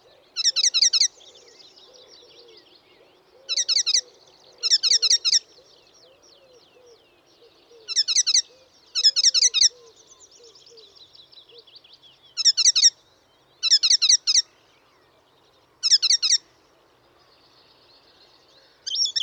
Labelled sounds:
Icterine Warbler (Hippolais icterina)
- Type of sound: song